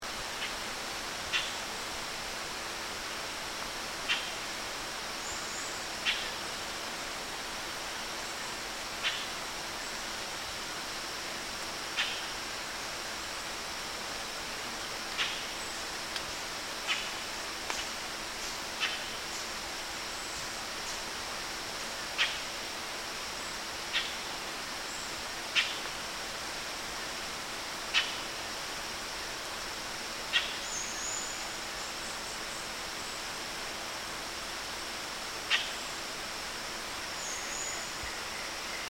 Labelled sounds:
Oriental Dollarbird (Eurystomus orientalis)
- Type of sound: call
- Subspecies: cyanocollis
- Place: Mindanao; Zamboanga, Pasonanca Watershed Reserve, Japa, Philippines
- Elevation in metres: 550
- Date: 2009-12-12
- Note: Previously published on AVoCet as AV10926. Certainty: 100%. ID determined by: not seen. GPS: recordist's estimate